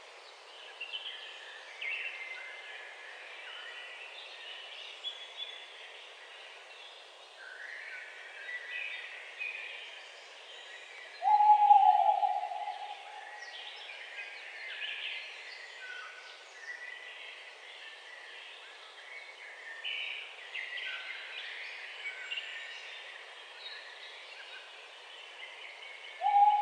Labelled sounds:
Tawny Owl (Strix aluco)
- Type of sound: song